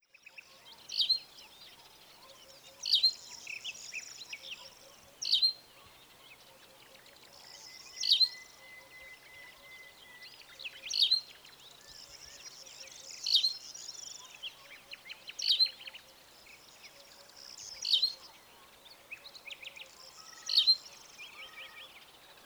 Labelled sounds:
Tawny Pipit (Anthus campestris)
- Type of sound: song
- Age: adult
- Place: Tierra de Tábara (near Pozuelo de Tábara), Zamora, Castile and León, Spain
- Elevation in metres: 700
- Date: 2023-06-08 9:00
- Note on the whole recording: Perched bird